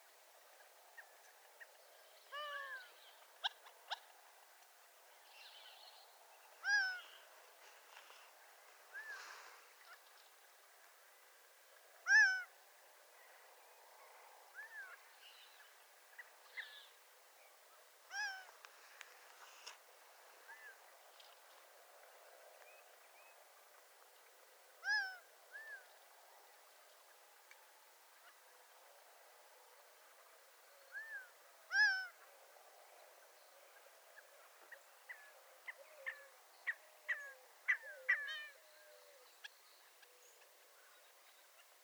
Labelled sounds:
Scaled Quail (Callipepla squamata)
- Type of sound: call